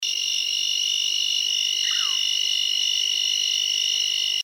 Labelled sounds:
Eared Poorwill (Nyctiphrynus mcleodii)
- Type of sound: song
- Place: Minotitlan Pass area, Jalisco, Mexico
- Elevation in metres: 1000
- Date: 2001-02-21 19:30
- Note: Singing from opening in oak woodland, probably on ground. Response to playback. New moon